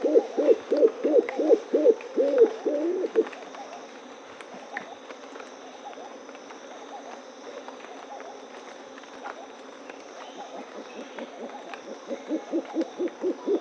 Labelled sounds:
Speckled Pigeon (Columba guinea)
- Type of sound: song